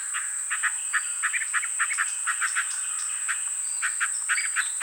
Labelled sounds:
Tanzanian Illadopsis (Illadopsis distans)
- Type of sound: call
- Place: Jozani Forest NP, Kusini, Unguja South Region, Tanzania
- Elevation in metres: 20
- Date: 2021-01-08 07:04